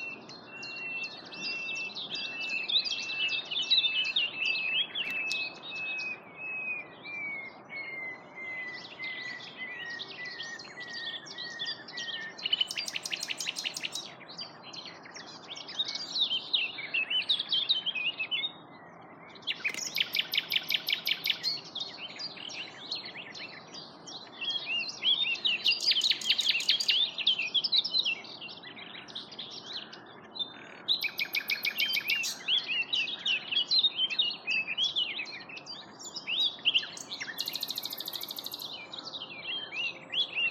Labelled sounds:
Common Nightingale (Luscinia megarhynchos)
- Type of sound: song